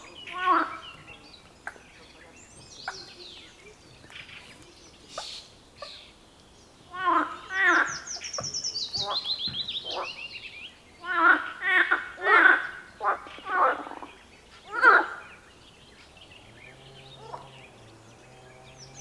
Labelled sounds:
Willow Warbler (Phylloscopus trochilus)
- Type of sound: song